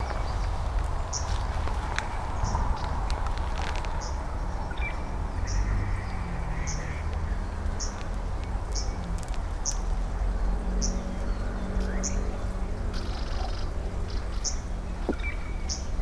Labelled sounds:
Arctic Warbler (Phylloscopus borealis)
- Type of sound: call
- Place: Xiaosi Hall [New Taipei City Bus], New Taipei City, Taiwan
- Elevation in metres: 20
- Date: 2023-01-30 08:51